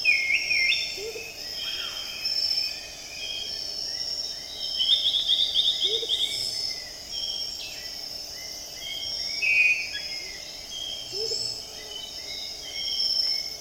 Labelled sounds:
Lawrence's Thrush (Turdus lawrencii)